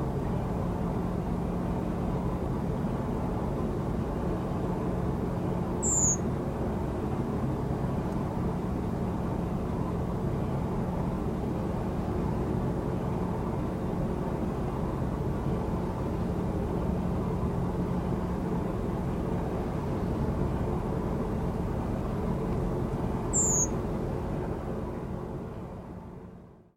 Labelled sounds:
Redwing (Turdus iliacus)
- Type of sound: call